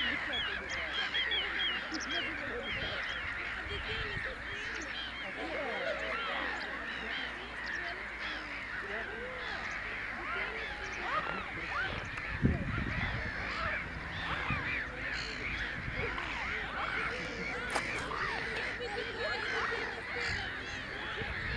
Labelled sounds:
Mute Swan (Cygnus olor)
- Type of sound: call